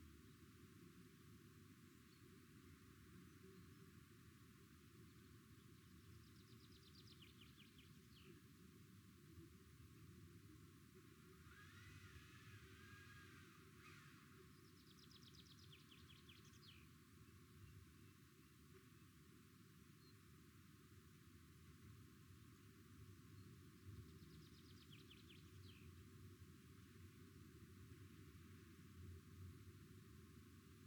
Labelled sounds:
Common Chaffinch (Fringilla coelebs)